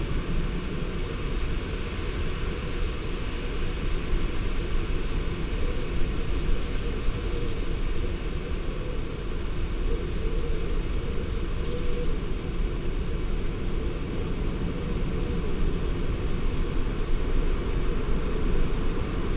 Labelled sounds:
Spotted Flycatcher (Muscicapa striata)
- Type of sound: begging call, call
- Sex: female, male
- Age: juvenile
- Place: Ryedale District (near West Lutton), North Yorkshire, England, United Kingdom
- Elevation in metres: 100
- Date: 2008-08-11 06:20
- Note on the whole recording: Spotted flycatcher and fledglings ... not filtered ... parabolic ... adults feeding youngsters ... windy